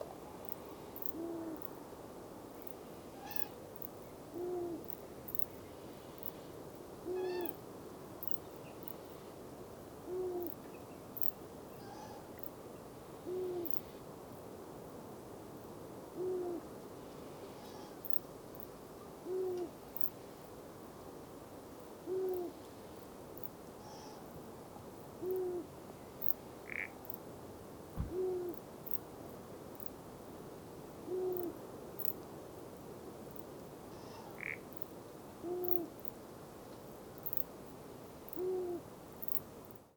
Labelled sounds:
Long-eared Owl (Asio otus)
- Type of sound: call
- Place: Les Portes-en-Ré, Charente-Maritime, Nouvelle-Aquitaine, France
- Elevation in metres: 0
- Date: 2020-10-29 20:00
- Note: Bird seen but not while calling